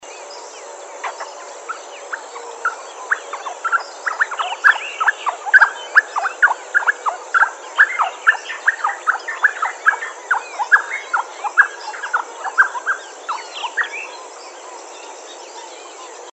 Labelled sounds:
Bicolored Wren (Campylorhynchus griseus)
- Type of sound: song
- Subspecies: albicilius
- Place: 10km northeast of Cabimas, Zulia, Venezuela
- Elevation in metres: 30
- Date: 2006-08-09 06:35
- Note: Duet from pair